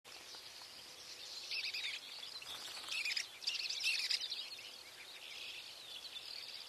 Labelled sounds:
Mediterranean Short-toed Lark (Alaudala rufescens)
- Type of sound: call
- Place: el planerón, belchite, zaragoza, aragón, Spain
- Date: 2017-04-25